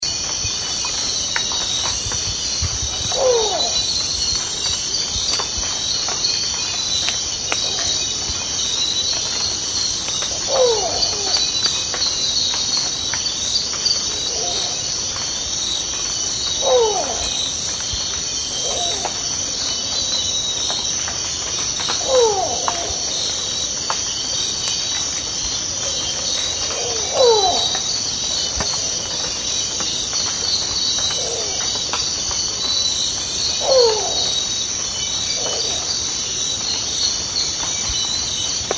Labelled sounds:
Zigzag Heron (Zebrilus undulatus)
- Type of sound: song
- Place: Sacha Lodge, Sucumbios, Ecuador
- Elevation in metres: 250
- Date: 2010-01-17 05:50
- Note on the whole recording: Natural vocalizations from an unseen bird singing from along the boardwalk leading from the cocha to the Napo